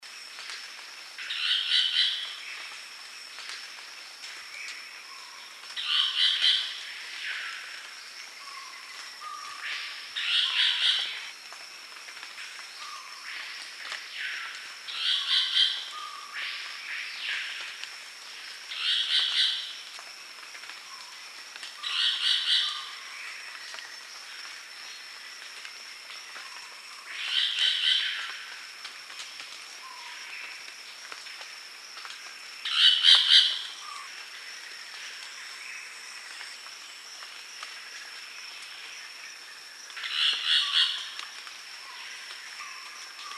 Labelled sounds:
Pernambuco Foliage-gleaner (Automolus lammi)
- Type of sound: song
- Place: Fazenda Pedra Branca, Estação Ecológica de Murici, Murici, Alagoas, Brazil
- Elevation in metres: 420
- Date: 2017-09-08 6:30
- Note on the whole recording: DCB 737-10